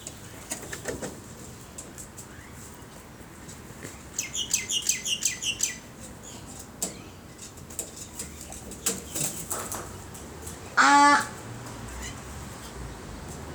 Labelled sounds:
Common Myna (Acridotheres tristis)
- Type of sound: song